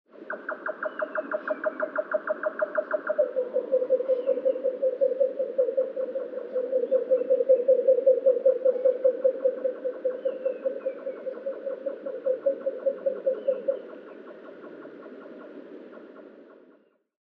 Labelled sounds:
Grey Nightjar (Caprimulgus jotaka)
- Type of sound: call
- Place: Eagle Nest, Lama camp area, Arrunachal Pradesh, India
- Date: 2018-03-30 05:15